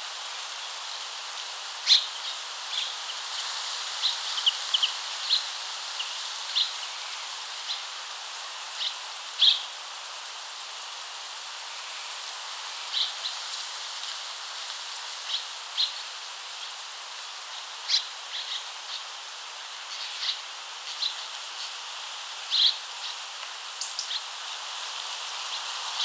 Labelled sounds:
Red-rumped Swallow (Cecropis daurica)